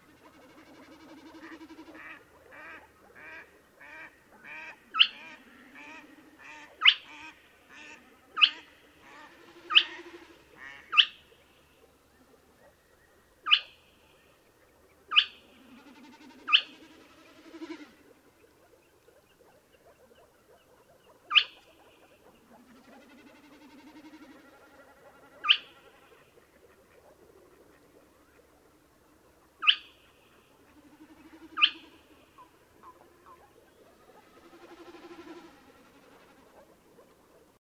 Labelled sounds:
Spotted Crake (Porzana porzana)
- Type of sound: song